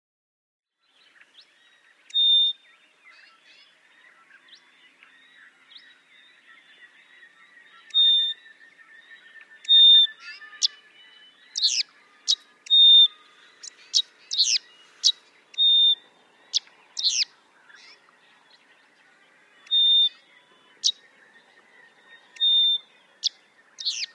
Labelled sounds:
Black Honeyeater (Sugomel niger)
- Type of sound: song
- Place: Belah, Gundabooka National Park, NSW, Australia
- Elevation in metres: 125
- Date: 2009-09-09 07:29
- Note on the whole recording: Male calling from dead branch. Recording begins with two Whistle calls followed by Song